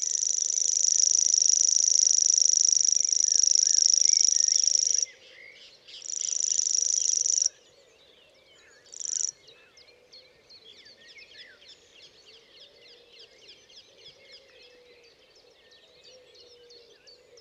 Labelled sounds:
Common Grasshopper Warbler (Locustella naevia)
- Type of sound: song